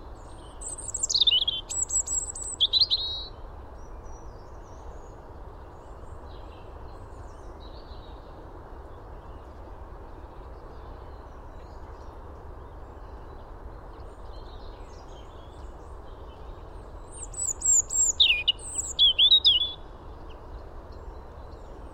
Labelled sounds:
European Robin (Erithacus rubecula)
- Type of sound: song